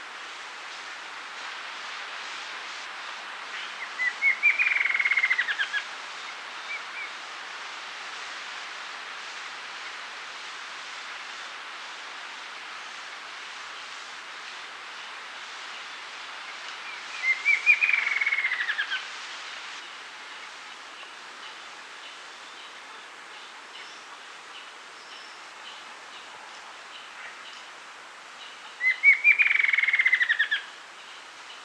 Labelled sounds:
Rufous-margined Antwren (Herpsilochmus rufimarginatus)
- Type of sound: song